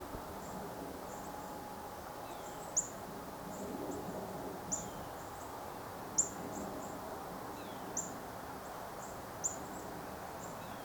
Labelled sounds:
Northern Cardinal (Cardinalis cardinalis)
- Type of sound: call
- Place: Tredyffrin Township (near Wayne), Chester County, Pennsylvania, United States
- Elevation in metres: 50
- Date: 2017-01-18 09:55